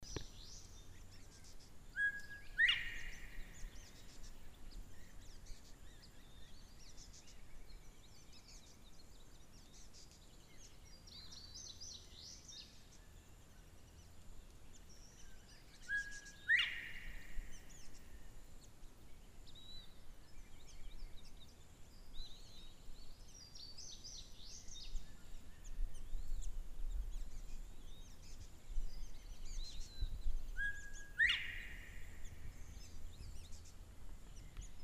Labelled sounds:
Northern Bobwhite (Colinus virginianus)
- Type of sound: call
- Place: Horse Creek WMA, Telfair County, Georgia, United States
- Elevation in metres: 50
- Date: 2016-06-20 18:00